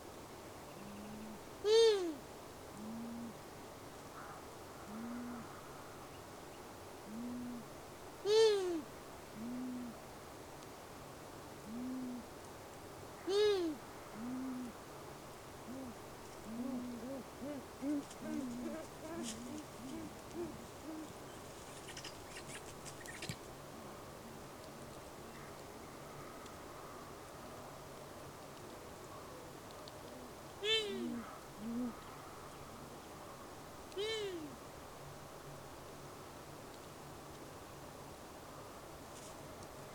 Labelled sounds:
Long-eared Owl (Asio otus)
- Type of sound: call